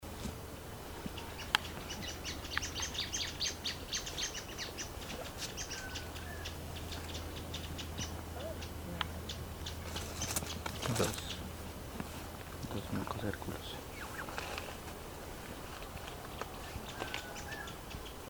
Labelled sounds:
White-throated Tyrannulet (Mecocerculus leucophrys)
- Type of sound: song
- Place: Colombia Aurora Alta_Bogota, Colombia
- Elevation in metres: 2600
- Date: 2011-12-18 08:00